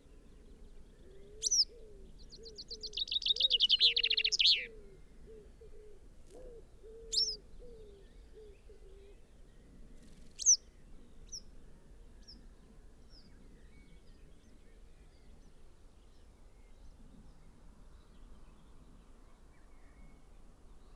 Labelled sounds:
Western Yellow Wagtail (Motacilla flava)